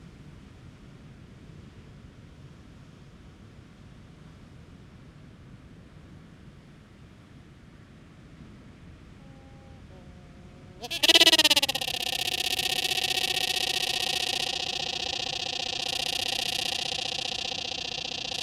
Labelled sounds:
Grey Petrel (Procellaria cinerea)
- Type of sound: song